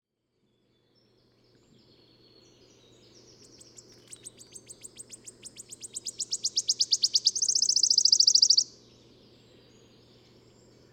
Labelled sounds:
Wood Warbler (Phylloscopus sibilatrix)
- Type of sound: song
- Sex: male
- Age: adult
- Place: Lektorsstigen (near Stockholm), Stockholm Municipality, Stockholms län, Sweden
- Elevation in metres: 20
- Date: 2023-06-25 06:00